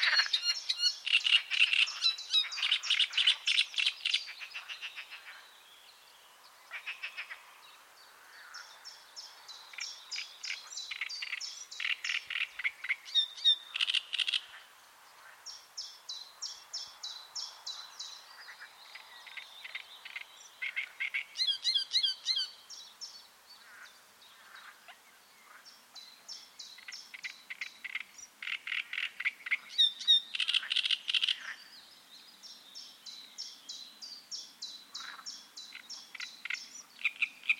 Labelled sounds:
Great Reed Warbler (Acrocephalus arundinaceus)
- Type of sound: song